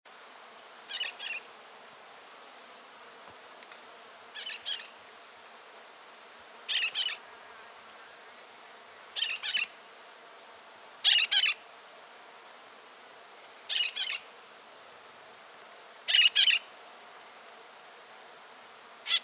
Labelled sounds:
White-eyed Parakeet (Psittacara leucophthalmus)
- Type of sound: flight call
- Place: Rio Sucuriú, Três Lagoas, Mato Grosso do Sul, Brazil
- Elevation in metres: 290
- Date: 2019-07-22 9:05
- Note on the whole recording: DCB 763-12